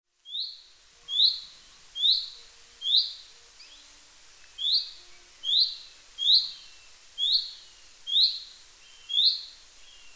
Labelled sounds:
Common Chiffchaff (Phylloscopus collybita)
- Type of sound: call
- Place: Riel, Goirle, Noord-Brabant, Netherlands
- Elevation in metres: 20
- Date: 2019-07-21 11:00